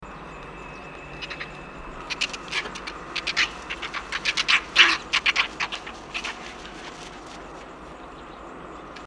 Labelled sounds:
Rüppell's Vulture (Gyps rueppelli)
- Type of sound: call
- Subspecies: rueppelli
- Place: Gambela, Dembidolo Road, Ethiopia
- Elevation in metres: 550
- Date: 2014-12-17 10:20
- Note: calls given as a bird flew into a tree where several others of this species were perched, at the edge of a small dump